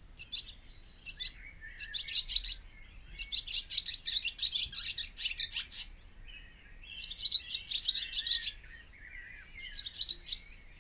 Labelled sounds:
Barn Swallow (Hirundo rustica)
- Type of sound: song